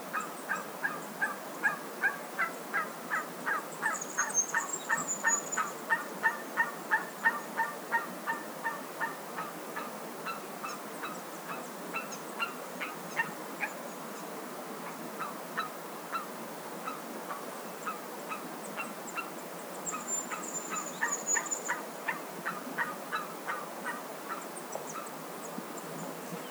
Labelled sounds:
Andean Guan (Penelope montagnii)
- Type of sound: call